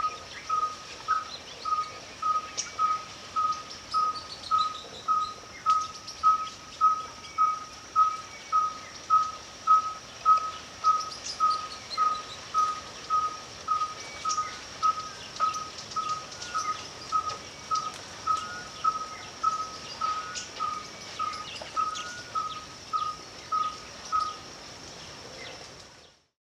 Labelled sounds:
Yellow-fronted Tinkerbird (Pogoniulus chrysoconus)
- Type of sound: song